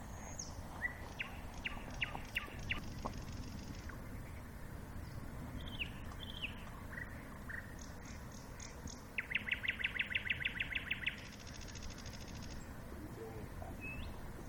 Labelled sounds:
Thrush Nightingale (Luscinia luscinia)
- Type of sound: song